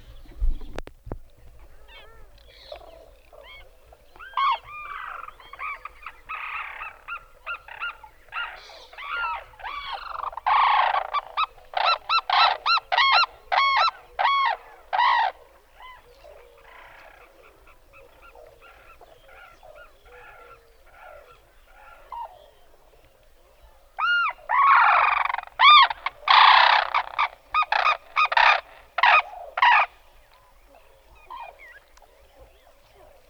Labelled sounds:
Sarus Crane (Antigone antigone)
- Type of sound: call